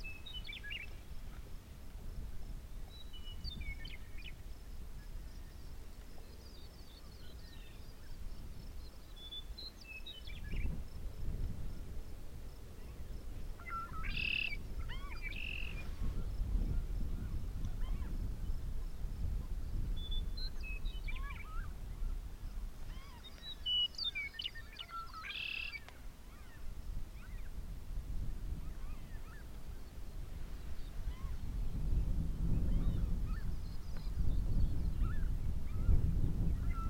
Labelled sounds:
Red-winged Blackbird (Agelaius phoeniceus)
- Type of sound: song